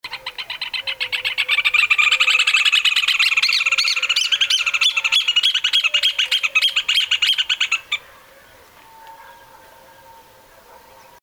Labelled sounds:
Rufous Hornero (Furnarius rufus)
- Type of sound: song
- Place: Sapucaia, Rio de Janeiro, Brazil
- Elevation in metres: 320
- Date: 2017-10-14 14:00